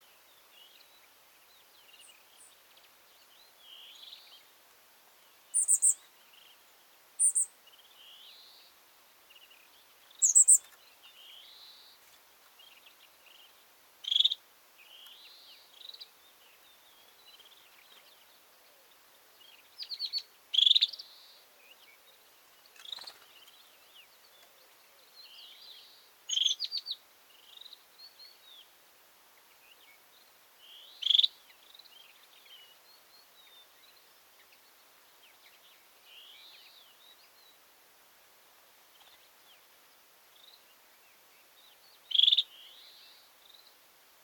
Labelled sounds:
Rufous-tailed Scrub Robin (Cercotrichas galactotes)
- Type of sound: begging call, call
- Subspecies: galactotes
- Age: adult, juvenile
- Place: Córdoba (near Santa Cruz), Córdoba, Andalucía, Spain
- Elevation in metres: 280
- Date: 2022-07-06
- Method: in the hand
- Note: adultos alimentando jóvenes ya fuera del nido pero aún dependientes. El hábitat consiste en un olivar de sierra en explotación tradicional de suelo escarpado y con matorral y vegetación herbácea. dicho lugar alberga una población relicta de la especie con aproximadamente una decena de parejas